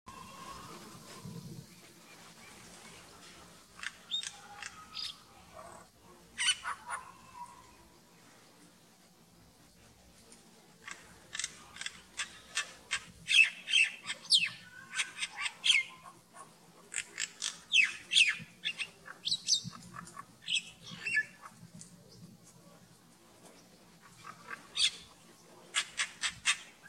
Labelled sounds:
Common Myna (Acridotheres tristis)
- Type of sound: call
- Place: Patan, Gujarat, India
- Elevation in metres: 90
- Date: 2018-01-20 12:00